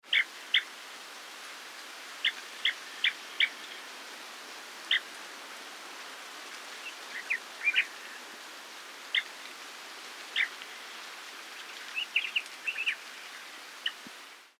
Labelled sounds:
Blue-breasted Bee-eater (Merops variegatus)
- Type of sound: call
- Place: Kalwelwa area, Mwinilunga, North-Western province, Zambia
- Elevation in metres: 1400
- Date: 2020-07-02